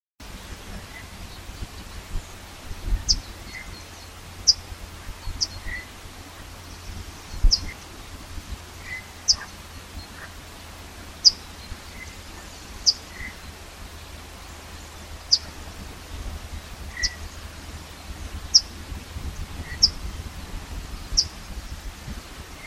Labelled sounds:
Yellowhammer (Emberiza citrinella)
- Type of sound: call
- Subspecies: erythrogenys
- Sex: male
- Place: Zlatinata, Strelcha, Pazardzhik Province, Bulgaria
- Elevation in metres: 480
- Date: 2015-03-01 15:07